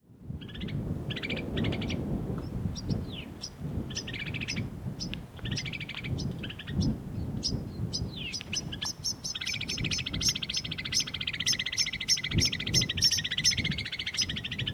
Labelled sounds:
White-winged Snowfinch (Montifringilla nivalis)
- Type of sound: alarm call, begging call, hatchling or nestling
- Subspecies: nivalis
- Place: Urdiceto, Huesca, Aragon, Spain
- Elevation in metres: 2500
- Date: 2021-07-17 15:00